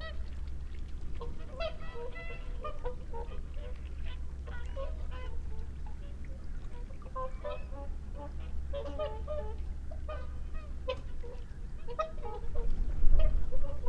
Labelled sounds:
Whooper Swan (Cygnus cygnus)